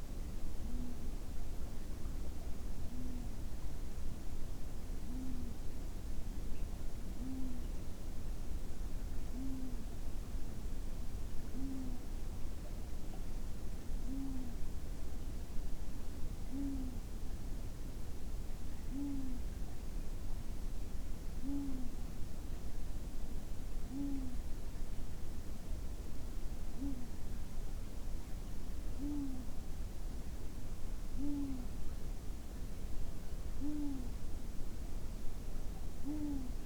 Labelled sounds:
Long-eared Owl (Asio otus)